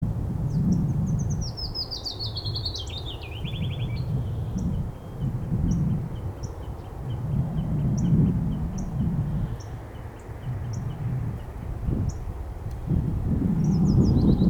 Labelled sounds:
Willow Warbler (Phylloscopus trochilus)
- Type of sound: song
- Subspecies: yakutensis
- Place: Noyabrsk, Gorod Noyabr'sk, Yamalo-Nenetskiy, Russian Federation
- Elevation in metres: 90
- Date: 2018-06-04 08:30